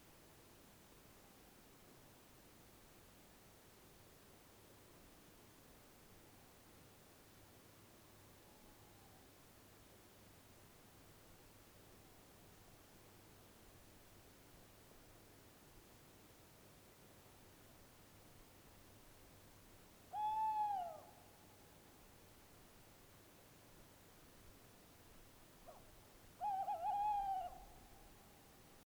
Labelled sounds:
Tawny Owl (Strix aluco)
- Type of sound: call